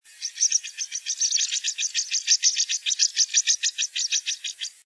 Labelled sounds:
Grey-hooded Parakeet (Psilopsiagon aymara)
- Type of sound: call
- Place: Libertador General San Martín, San Luis, Argentina
- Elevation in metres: 1500
- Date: 2005-12-31 11:00